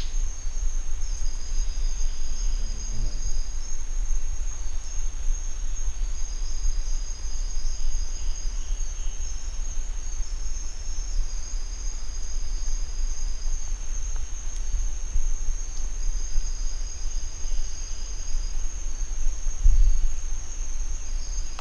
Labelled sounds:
Cinereous Antshrike (Thamnomanes caesius)
- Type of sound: call